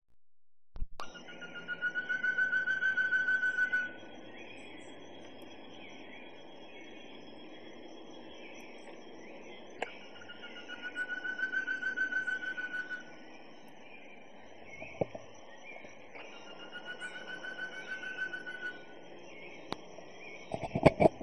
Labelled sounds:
Black-headed Antthrush (Formicarius nigricapillus)
- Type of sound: song
- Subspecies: nigricapillus
- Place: Bosque Protector Palo Seco, Panama
- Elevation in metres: 900
- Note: natural vocalization, bird not seen, calling on or near ground